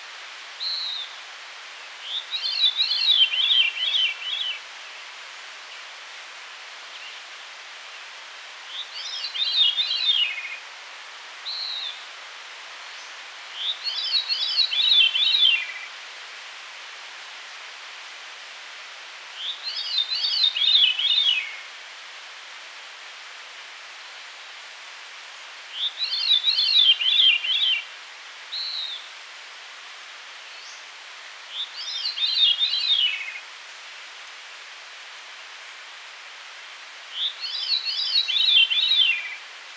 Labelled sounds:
Veery (Catharus fuscescens)